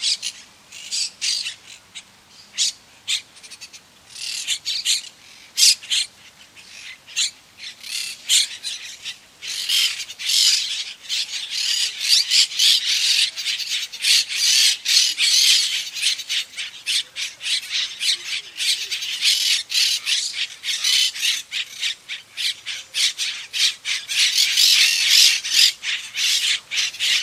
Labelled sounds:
Monk Parakeet (Myiopsitta monachus)
- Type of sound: call